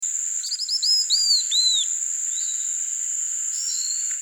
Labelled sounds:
Brown Jacamar (Brachygalba lugubris)
- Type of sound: song
- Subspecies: fulviventris
- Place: Rio Caura south of Maripa, Bolivar, Venezuela
- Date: 2007-01-06 12:20